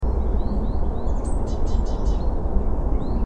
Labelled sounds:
Willow Tit (Poecile montanus)
- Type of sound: alarm call
- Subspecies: kleinschmidti
- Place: Bagmere Nature Reserve, Cheshire, United Kingdom
- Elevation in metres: 80
- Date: 2018-02-15 08:30